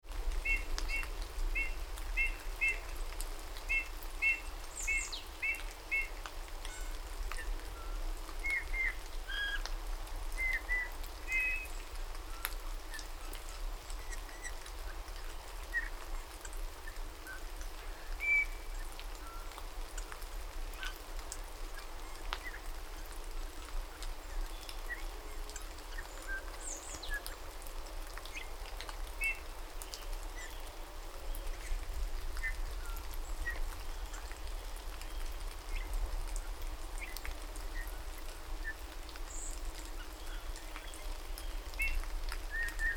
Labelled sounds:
Eurasian Bullfinch (Pyrrhula pyrrhula)
- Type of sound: song
- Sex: male
- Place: Gmina Lipowiec Kościelny, mławski, mazowieckie, Poland
- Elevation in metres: 170
- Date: 2017-03-20 08:30
- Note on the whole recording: Big noise and rain